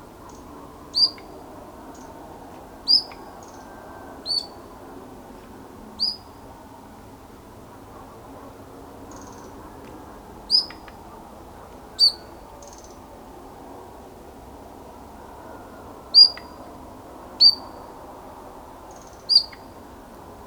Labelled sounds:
Common Chiffchaff (Phylloscopus collybita)
- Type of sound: call